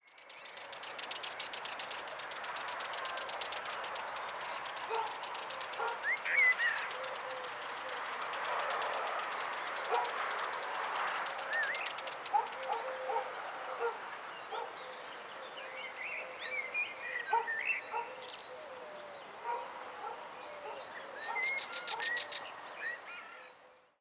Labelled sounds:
Sardinian Warbler (Curruca melanocephala)
- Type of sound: alarm call
- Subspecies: melanocephala
- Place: Castelnau-de-Lévis, Tarn, Occitanie, France
- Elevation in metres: 220
- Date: 2017-04-02 17:20
- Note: Responding to playback of call. High-pass filter (1500 Hz, 6dB)